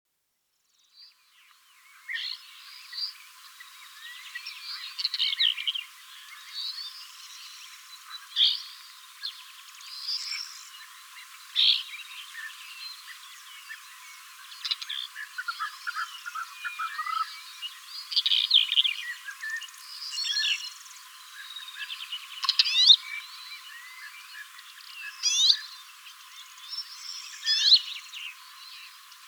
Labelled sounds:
Western Black-eared Wheatear (Oenanthe hispanica)
- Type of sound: song
- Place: Monfragüe, Extremadura, Spain
- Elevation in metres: 280
- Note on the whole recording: from:"Extremadura", 2011, Rombout de Wijs